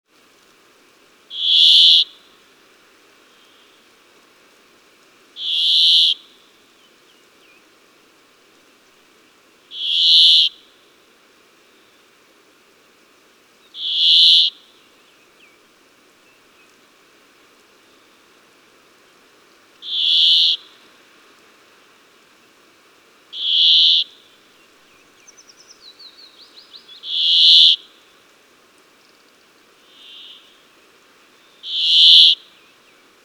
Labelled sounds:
Brambling (Fringilla montifringilla)
- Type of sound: song
- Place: Soppero, Lappland, Sweden
- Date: 2010-06-27 13:07